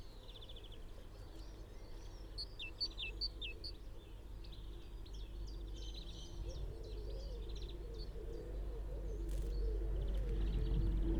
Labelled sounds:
Great Tit (Parus major)
- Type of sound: call, song
- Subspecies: newtoni
- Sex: male
- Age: adult
- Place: Ryedale District (near Helperthorpe), North Yorkshire, England, United Kingdom
- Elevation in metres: 80
- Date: 2023-04-04 06:45
- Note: Great tit song ... not edited ... background noise